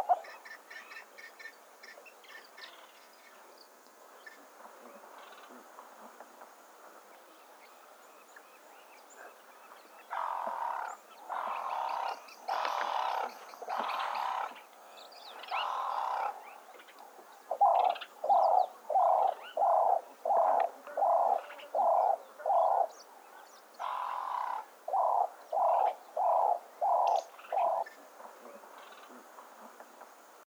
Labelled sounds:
Ring-necked Dove (Streptopelia capicola)
- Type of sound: Call